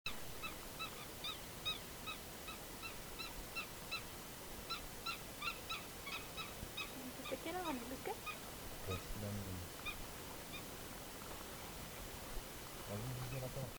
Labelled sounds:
Andean Lapwing (Vanellus resplendens)
- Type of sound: song
- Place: Abra Malaga (polilepys forest), Peru
- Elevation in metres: 2300
- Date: 2011-11-11 08:00